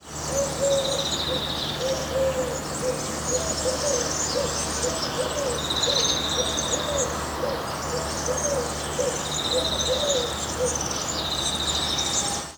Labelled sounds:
Eurasian Collared Dove (Streptopelia decaocto)
- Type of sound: song
- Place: Santa Maria, Mato Santo Espírito(near Tavira), Tavira, Faro, Portugal
- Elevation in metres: 30
- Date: 2020-04-08 07:49